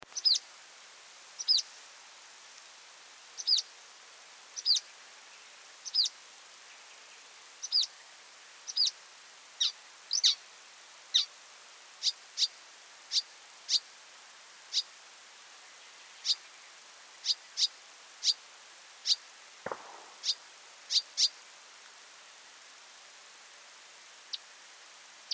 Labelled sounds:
Marsh Warbler (Acrocephalus palustris)
- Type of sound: song
- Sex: male
- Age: adult
- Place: Gmina Kościan, Powiat kościański, Wielkopolskie, Poland
- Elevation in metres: 70
- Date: 2020-06-04 00:00
- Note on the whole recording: High pass filter 12dB/1kHz